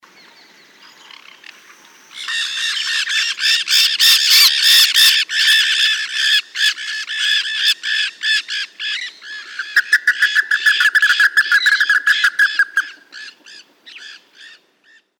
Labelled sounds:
Nanday Parakeet (Aratinga nenday)
- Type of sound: flight call
- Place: Aquidauana, MS. Fazenda Aguapé, Brazil
- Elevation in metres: 128
- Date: 2004-07-17 10:25
- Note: Cerrado. A fairly large flock